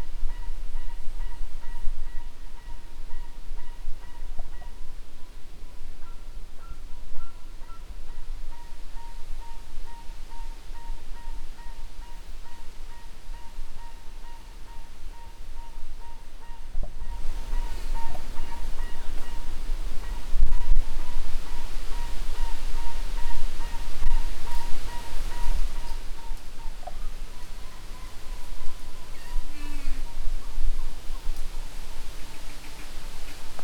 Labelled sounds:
Crested Guan (Penelope purpurascens)
- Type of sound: song